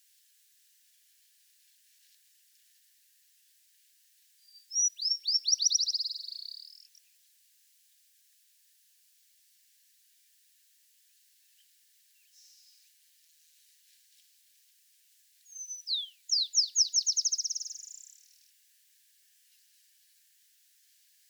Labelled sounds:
Black-chinned Sparrow (Spizella atrogularis)
- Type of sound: song